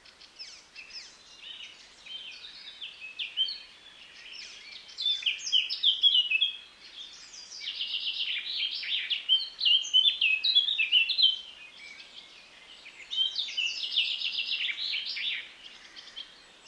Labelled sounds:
Eurasian Blackcap (Sylvia atricapilla)
- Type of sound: song